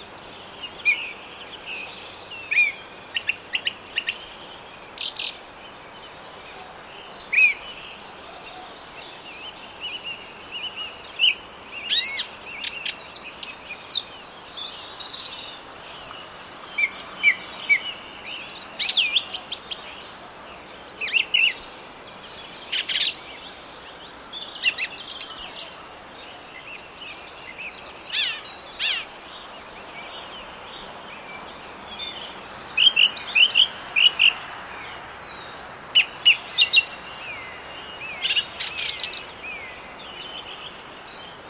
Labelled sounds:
Song Thrush (Turdus philomelos)
- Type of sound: song